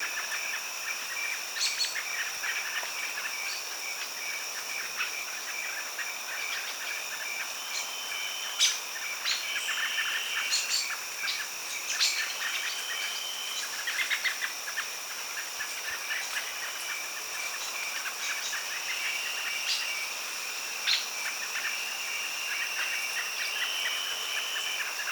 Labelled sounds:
American Robin (Turdus migratorius)
- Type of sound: call
- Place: Parker River National Wildlife Refuge, Massachusetts, United States
- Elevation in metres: 0
- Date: 2021-08-21 20:00
- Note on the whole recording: Recorded while walking on a swampy boardwalk; sounds like many going to roost, possibly migrants